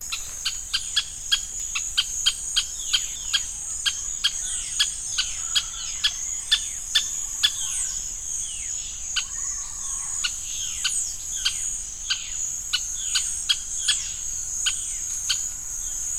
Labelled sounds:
Grey-capped Flycatcher (Myiozetetes granadensis)
- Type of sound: call
- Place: Lower Rio Caura area, Bolivar 50 -, Venezuela
- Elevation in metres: 100
- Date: 1993-10-30